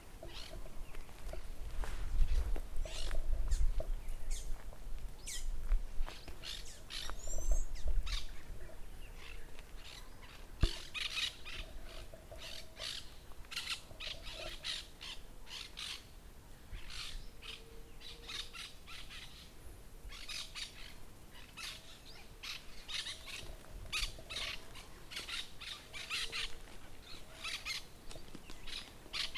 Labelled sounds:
Brown-throated Parakeet (Eupsittula pertinax)
- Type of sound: flight call